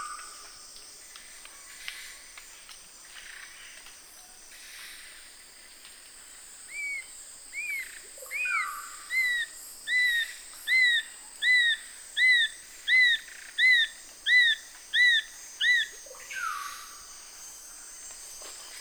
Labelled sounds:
Brown Nunlet (Nonnula brunnea)
- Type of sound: song